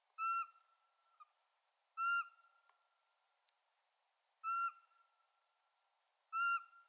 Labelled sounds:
Eurasian Pygmy Owl (Glaucidium passerinum)
- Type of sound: song
- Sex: male
- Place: Beekbergen, Apeldoorn, Gelderland, Netherlands
- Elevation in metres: 20
- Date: 2021-04-08 20:45